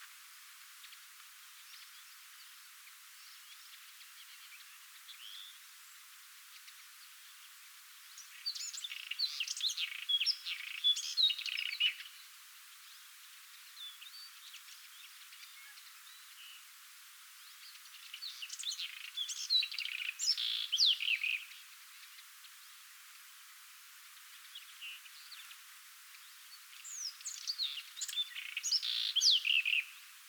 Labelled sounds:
White-throated Robin (Irania gutturalis)
- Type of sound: song
- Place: Avlağı, Yahyalı, Kayseri Province, Turkey
- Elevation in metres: 1500
- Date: 2014-04-23 06:30
- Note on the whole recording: A similar song to XC184590. Audacity filters high-pass and amplyfy applied. From the same 10 minute recording as in XC184586